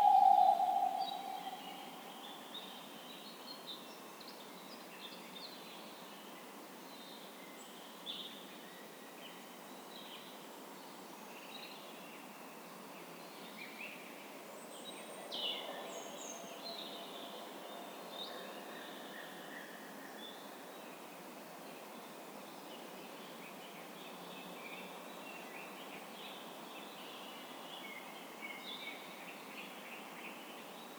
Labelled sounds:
Tawny Owl (Strix aluco)
- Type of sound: song